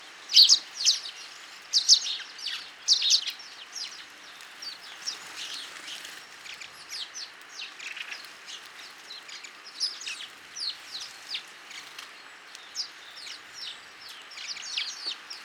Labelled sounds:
Sudan Golden Sparrow (Passer luteus)
- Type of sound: call
- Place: Arrondissement de Quimper (near Île-de-Sein), Finistère, Bretagne, France
- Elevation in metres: 10
- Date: 2023-10-05 19:30